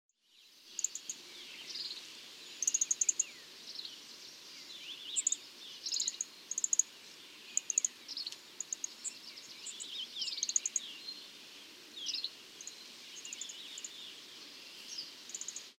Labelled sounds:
White-throated Redstart (Phoenicurus schisticeps)
- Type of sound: call
- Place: Monastery south of Lhasa, China
- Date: 2019-07-24 12:00